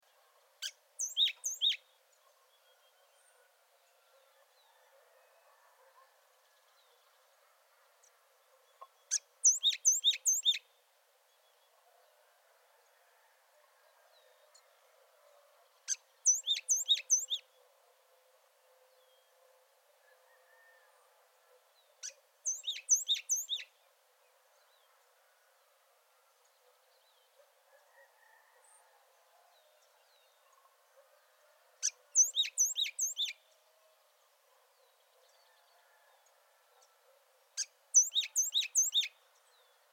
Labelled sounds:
Canyon Towhee (Melozone fusca)
- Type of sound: song
- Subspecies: fusca
- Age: adult
- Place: Volcán El Pino, Mexico
- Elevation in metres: 2700
- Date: 2021-10-02 07:00